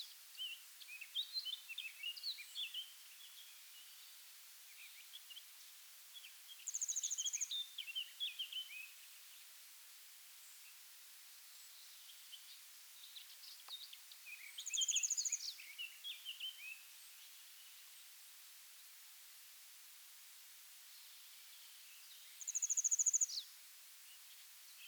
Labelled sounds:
Grey Wagtail (Motacilla cinerea)
- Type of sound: song